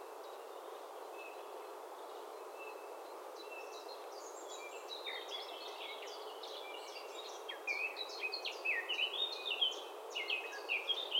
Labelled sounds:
Eurasian Blackcap (Sylvia atricapilla)
- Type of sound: song